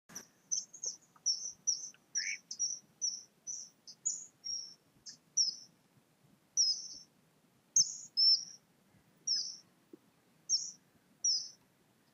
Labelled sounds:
Common Kingfisher (Alcedo atthis)
- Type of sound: flight call
- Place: Oder-Spree (near Spreenhagen), Brandenburg, Germany
- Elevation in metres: 40
- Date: 2018-09-16 06:13